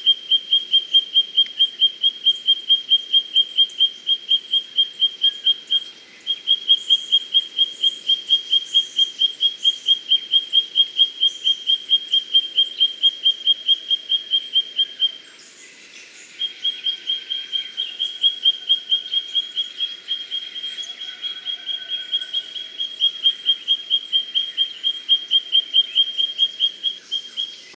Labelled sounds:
White-throated Treecreeper (Cormobates leucophaea)
- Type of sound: Song